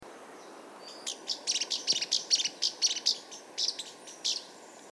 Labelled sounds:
Rufous-breasted Chat-Tyrant (Ochthoeca rufipectoralis)
- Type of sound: call
- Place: Concepcion, Junín, Peru
- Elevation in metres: 2900
- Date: 2013-10-05 15:37
- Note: Calls 2. Highpass 250Hz, volume up